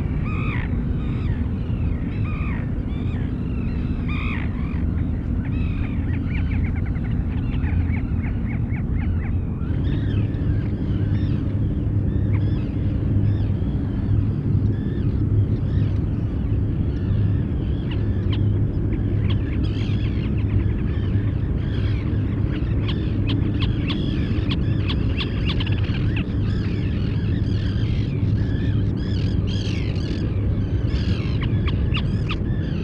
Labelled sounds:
Semipalmated Plover (Charadrius semipalmatus)
- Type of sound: call